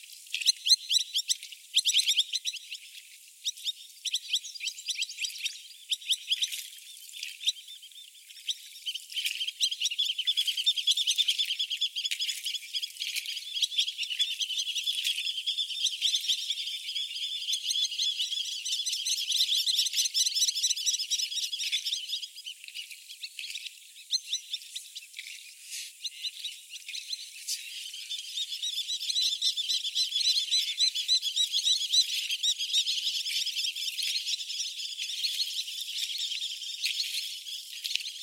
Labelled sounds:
Madagascar Pratincole (Glareola ocularis)